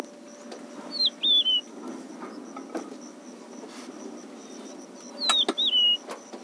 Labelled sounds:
Rufous-naped Lark (Mirafra africana)
- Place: Mti Mmoja, Ngorongoro, Arusha Region, Tanzania
- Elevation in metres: 1700
- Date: 2023-04-27 09:30